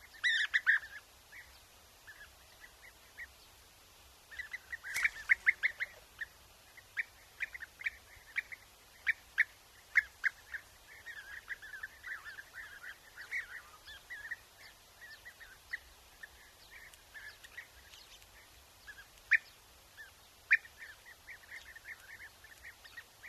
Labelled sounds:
European Bee-eater (Merops apiaster)